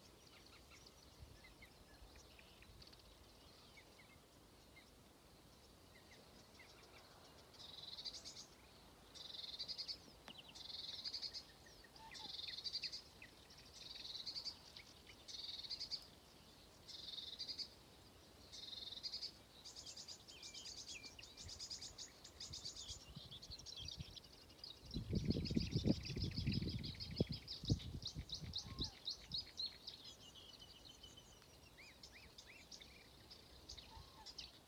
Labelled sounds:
Marsh Warbler (Acrocephalus palustris)
- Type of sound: song